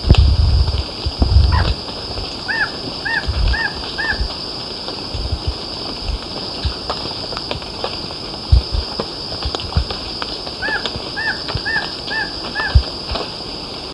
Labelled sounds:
Uniform Antshrike (Thamnophilus unicolor)